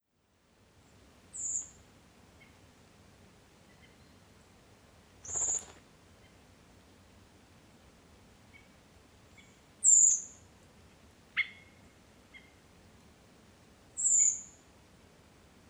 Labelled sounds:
Redwing (Turdus iliacus)
- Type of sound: call, flight call
- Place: Häggnäs, Vindeln Municipality, Västerbottens län, Sweden
- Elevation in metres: 130
- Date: 2021-10-10 17:00